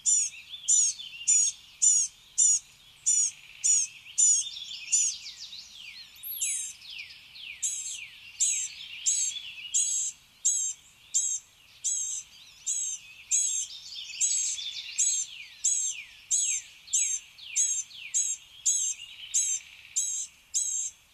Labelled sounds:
Blue-grey Gnatcatcher (Polioptila caerulea)
- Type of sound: song